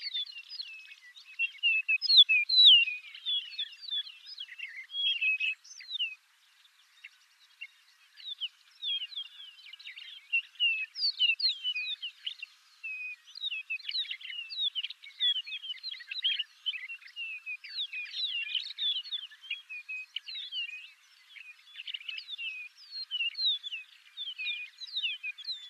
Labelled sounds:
Western Meadowlark (Sturnella neglecta)